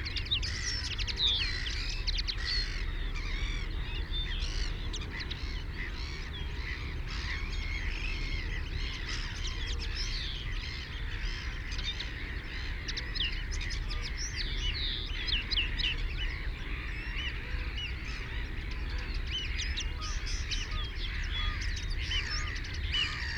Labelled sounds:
Common Linnet (Linaria cannabina)